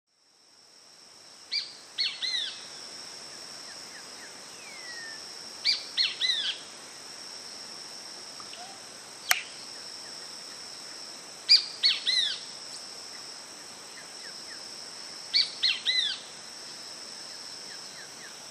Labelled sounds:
Great Kiskadee (Pitangus sulphuratus)
- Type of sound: call
- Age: adult
- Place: Tarqui (near Parroquia Tarqui), Pastaza, Pastaza, Ecuador
- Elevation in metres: 900
- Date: 2023-09-23 08:00